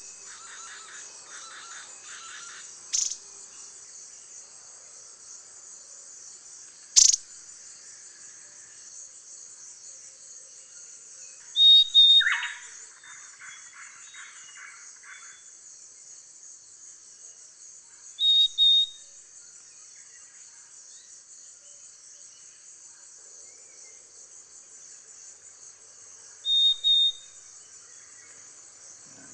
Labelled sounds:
Green Hylia (Hylia prasina)